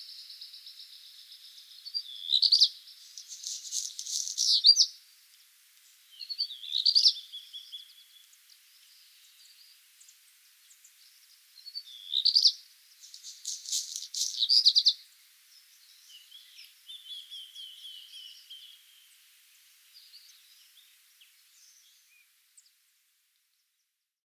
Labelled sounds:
Black Redstart (Phoenicurus ochruros)
- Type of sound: song